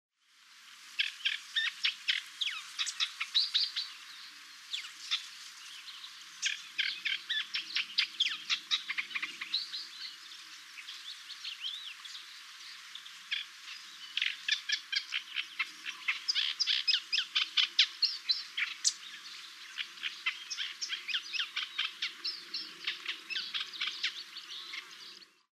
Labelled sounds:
African Reed Warbler (Acrocephalus baeticatus)